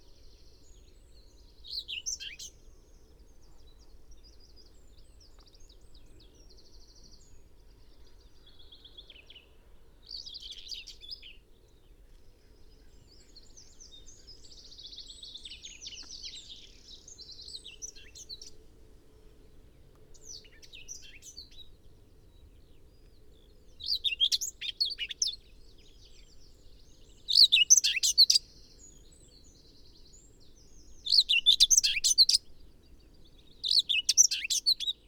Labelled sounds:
Common Whitethroat (Curruca communis)
- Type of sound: song